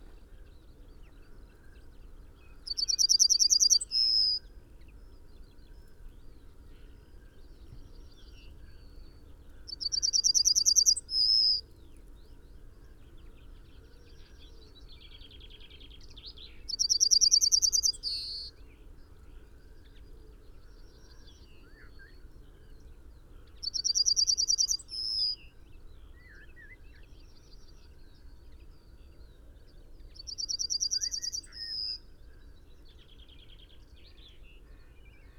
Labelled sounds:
Yellowhammer (Emberiza citrinella)
- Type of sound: song
- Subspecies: citrinella
- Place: Ryedale District, (near Helperthorpe), North Yorkshire, England, United Kingdom
- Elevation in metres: 80
- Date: 2019-03-18 05:23